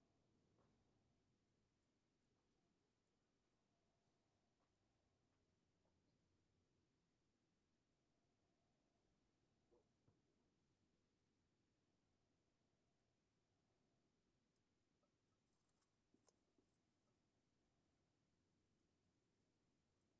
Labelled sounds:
Tosevsk's Plump Bush-cricket (Isophya tosevski)
- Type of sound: calling song